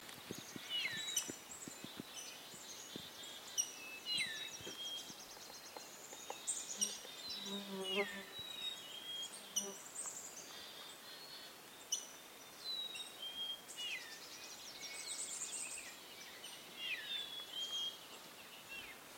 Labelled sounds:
Rose-breasted Grosbeak (Pheucticus ludovicianus)
- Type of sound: song
- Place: Algonquin Highlands, Haliburton County, Ontario, Canada
- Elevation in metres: 380
- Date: 2015-07-14 08:00
- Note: Trying to identify the downlsurred whistle which occurs at 1.0, 4.0, 8.0, 17.0. In the field I thought this was coming from a Rose-breasted Grosbeak but I can't be sure and I am unfamiliar with the call. I apologize for the recording there is a lot going on and getting all the background species correct is a challenge. There is also nuthatch sp. warbler sp. in background